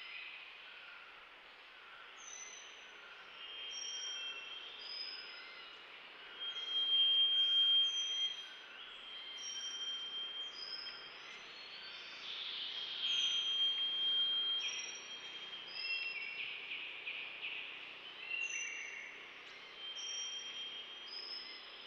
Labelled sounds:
Green Cochoa (Cochoa viridis)
- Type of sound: song